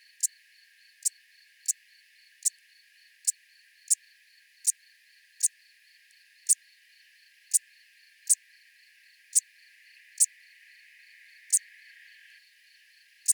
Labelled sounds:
Schmidt's Marbled Bush-cricket (Eupholidoptera schmidti)
- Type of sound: calling song